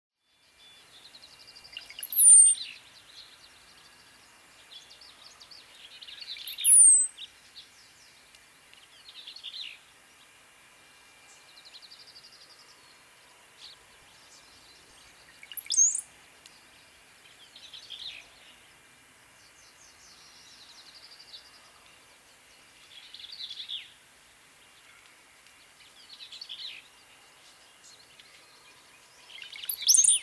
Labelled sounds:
Brown-headed Cowbird (Molothrus ater)
- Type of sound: song
- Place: Dairymart Ponds, San Diego County, California, United States
- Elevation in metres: 10
- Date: 2019-06-18 06:54